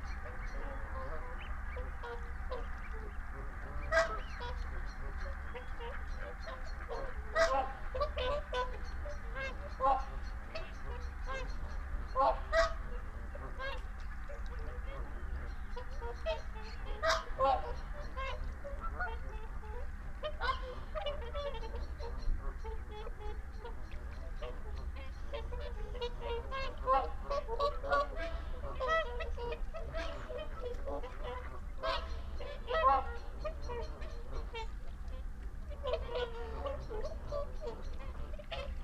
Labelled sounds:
Barnacle Goose (Branta leucopsis)